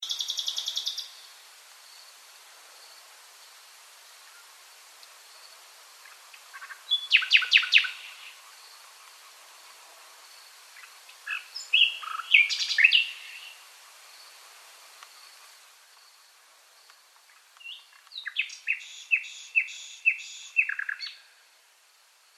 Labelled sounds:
Common Nightingale (Luscinia megarhynchos)
- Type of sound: song
- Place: Saint-Lumine-de-Coutais, Loire-Atlantique, Pays de la Loire, France
- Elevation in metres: 10
- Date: 2019-06-01 01:00